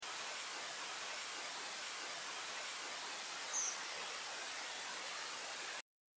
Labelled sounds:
Tree Pipit (Anthus trivialis)
- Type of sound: flight call, nocturnal flight call
- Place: Thorncombe Street, Surrey, England, United Kingdom
- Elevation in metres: 110
- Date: 2018-08-21 04:49